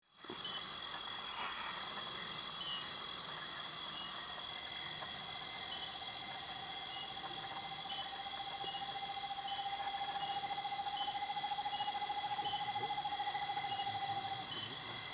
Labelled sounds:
Black-capped Screech Owl (Megascops atricapilla)
- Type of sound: song
- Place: Reserva Natural Salto Morato, Guaraqueçaba, Paraná, Brazil
- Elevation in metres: 30
- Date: 2015-09-19 04:30